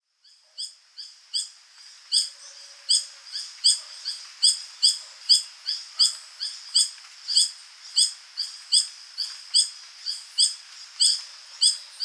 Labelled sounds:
Green Hermit (Phaethornis guy)
- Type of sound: call
- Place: Hotel Tinamú Birding Nature Reserve, Colombia
- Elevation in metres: 1200
- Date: 2022-07-09 07:48